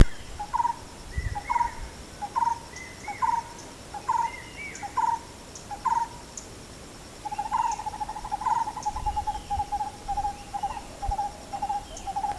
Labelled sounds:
White-cheeked Barbet (Psilopogon viridis)
- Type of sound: call
- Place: Booluvampatti, Coimbatore, Tamil Nadu, India
- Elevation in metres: 480
- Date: 2015-07-11 18:30